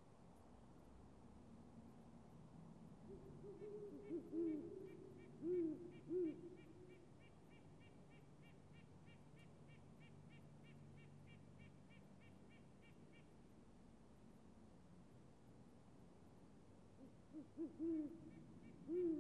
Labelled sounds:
Great Horned Owl (Bubo virginianus)
- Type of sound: call